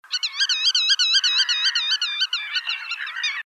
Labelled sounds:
Black-tailed Godwit (Limosa limosa)
- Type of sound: song
- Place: Gmina Dąbrówka (near Kuligów), Wołomin County, Masovian Voivodeship, Poland
- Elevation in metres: 80
- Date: 2015-03-15 16:00